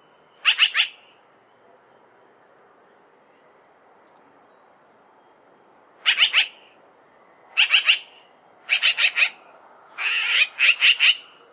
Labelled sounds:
Black-billed Magpie (Pica hudsonia)
- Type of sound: call